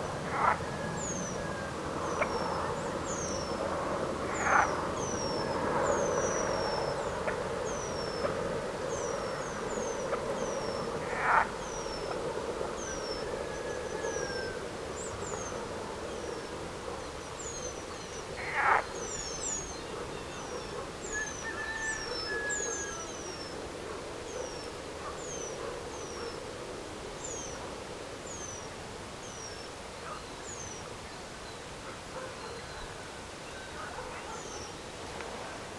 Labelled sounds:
Eurasian Penduline Tit (Remiz pendulinus)
- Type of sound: call